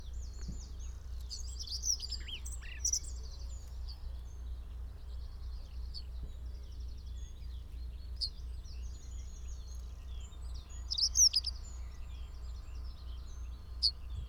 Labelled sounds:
Dunnock (Prunella modularis)
- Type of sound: song
- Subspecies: modularis
- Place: Ryedale District, (near Helperthorpe), North Yorkshire, England, United Kingdom
- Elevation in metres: 80
- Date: 2019-03-19 08:24